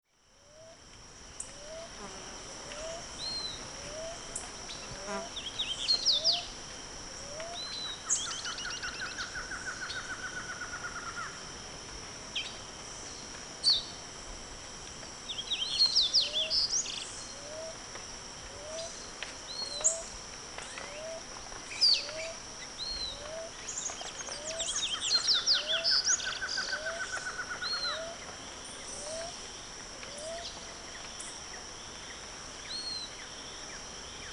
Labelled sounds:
Yellow-bellied Seedeater (Sporophila nigricollis)
- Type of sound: song
- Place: Saint-Georges, savane-roche N2, French Guiana
- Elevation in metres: 30
- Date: 2011-05-24
- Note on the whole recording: A very rare bird in fRench Guiana